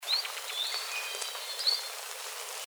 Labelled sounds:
Hawaii Akepa (Loxops coccineus)
- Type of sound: call
- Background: Iiwi (Drepanis coccinea)
- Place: Hakalau NWR, E slope Mauna Kea, Hawai'i (Big Island), HA, United States
- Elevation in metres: 1900
- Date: 2007-03-25 12:40
- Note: Natural call